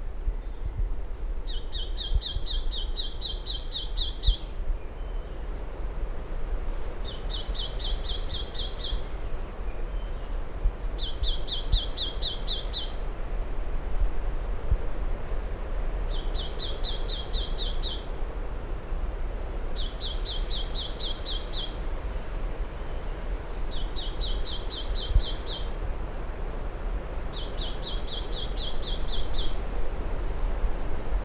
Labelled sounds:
Black-collared Apalis (Oreolais pulcher)
- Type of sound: song